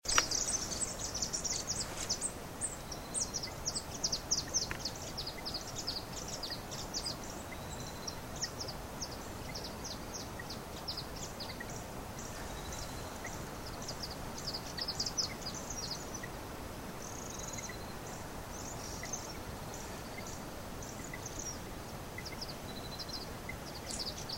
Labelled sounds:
Glossy Flowerpiercer (Diglossa lafresnayii)
- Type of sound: call, song
- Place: Santander, Municipio de Vetas, Paramo de Santurban, Colombia
- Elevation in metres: 3100
- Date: 2012-12-01 07:11
- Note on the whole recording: oak forest habitat